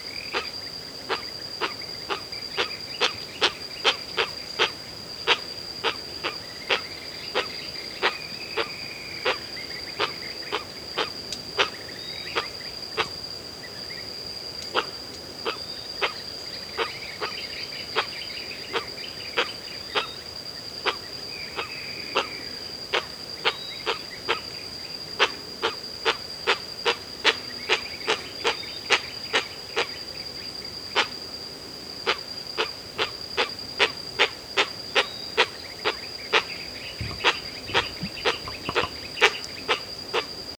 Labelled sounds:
Rusty-margined Guan (Penelope superciliaris)